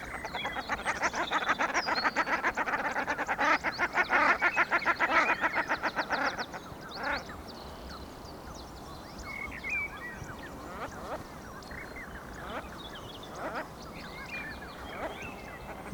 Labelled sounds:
Common Shelduck (Tadorna tadorna)
- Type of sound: call